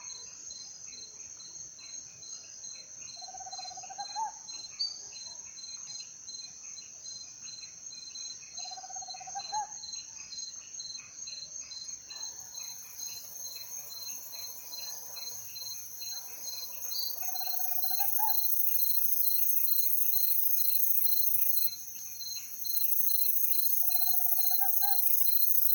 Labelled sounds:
Tropical Screech Owl (Megascops choliba)
- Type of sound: song
- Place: El Valle de Antón, Coclé Province, Panama
- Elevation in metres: 600
- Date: 2020-11-27 21:35